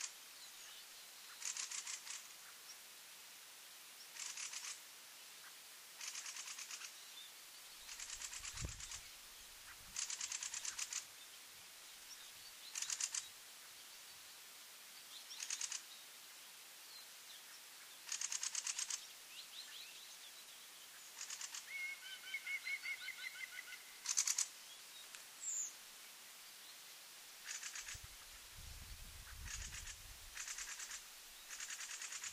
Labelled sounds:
Mistle Thrush (Turdus viscivorus)